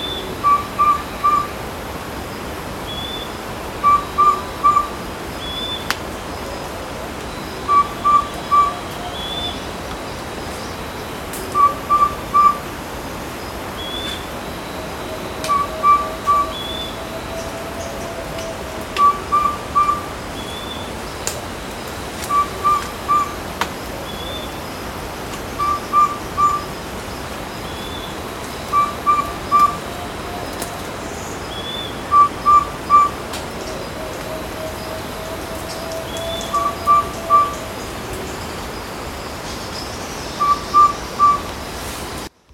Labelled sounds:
Subtropical Pygmy Owl (Glaucidium parkeri)
- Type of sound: song